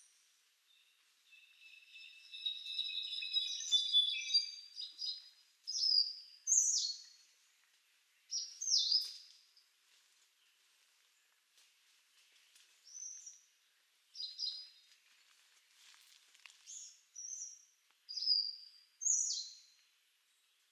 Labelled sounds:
White-naped Brushfinch (Atlapetes albinucha)
- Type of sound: song